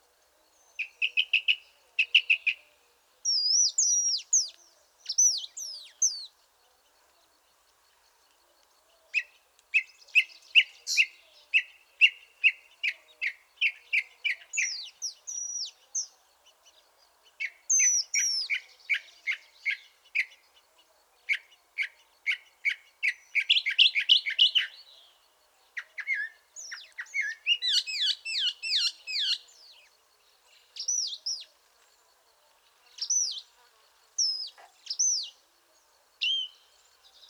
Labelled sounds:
Northern Mockingbird (Mimus polyglottos)